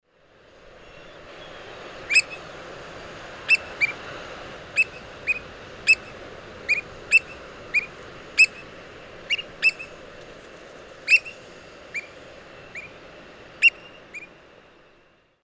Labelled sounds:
American Oystercatcher (Haematopus palliatus)
- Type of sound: alarm call
- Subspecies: pitanay
- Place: Guayas: "Ecuasal", near Salinas, Santa Elena Peninsula, Ecuador
- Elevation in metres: 10
- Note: Moore et al. 2013: Bird Sounds of Ecuador DVD Pair on ground with a large fledgling. Edited